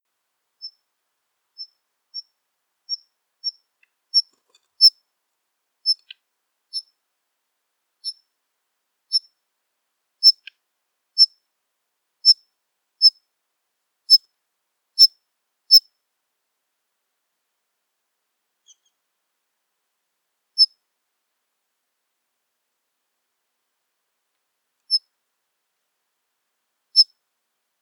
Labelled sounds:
Daurian Redstart (Phoenicurus auroreus)
- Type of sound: call
- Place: Baikal Ringing Station, Tankhoy, Irkutsk, Russian Federation
- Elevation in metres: 440
- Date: 2018-05-15 11:47